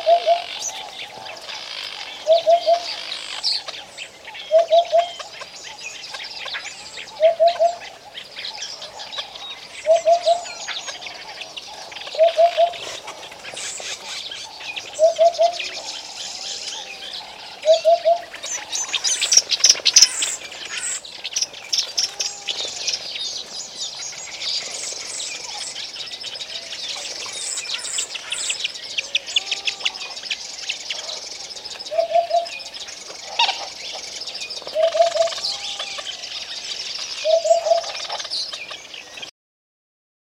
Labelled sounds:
African Hoopoe (Upupa africana)
- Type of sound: song